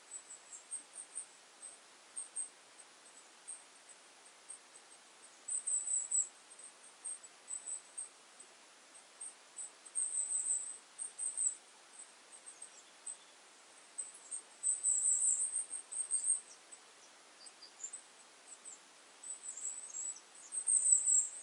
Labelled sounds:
Goldcrest (Regulus regulus)
- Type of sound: call